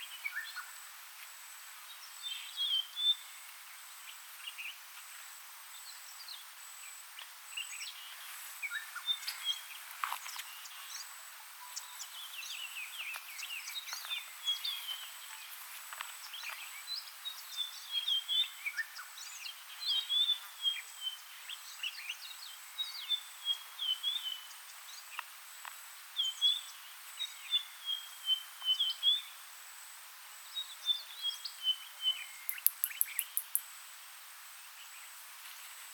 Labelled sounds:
Salvadori's Seedeater (Crithagra xantholaema)
- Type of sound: call